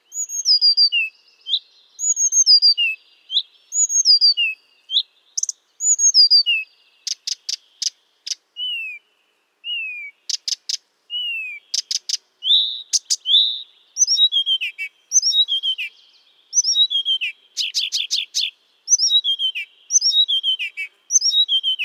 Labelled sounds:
Blyth's Reed Warbler (Acrocephalus dumetorum)
- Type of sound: song